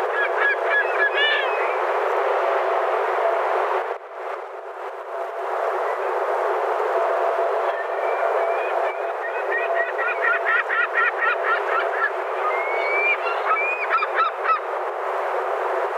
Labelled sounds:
California Gull (Larus californicus)